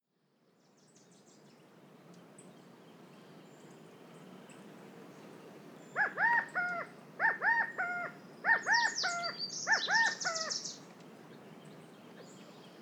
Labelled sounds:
California Quail (Callipepla californica)
- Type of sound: call, song
- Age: adult, uncertain
- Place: Coon Creek Trail, Montana de Oro State Park, California, United States
- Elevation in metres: 50
- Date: 2021-05-02 8:49
- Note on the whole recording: Hu-haa-how songs: 0:05.6 , 1:56.7 , 3:31.7 . Reer songs: 3:07.0 , 3:22.3 . Last CAQU sound at 3:45.0 : I was recording this as a soundscape, but the CAQU was dominant. (Sennheiser ME62 x2, stereo bar 4 feet apart, Marantz PMD 661)